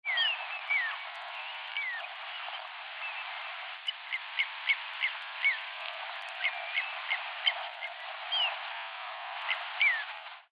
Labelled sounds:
Little Ringed Plover (Charadrius dubius)
- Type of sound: alarm call
- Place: South Korea Geum Estuary, South Korea
- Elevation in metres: 0
- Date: 2008-05-13 11:00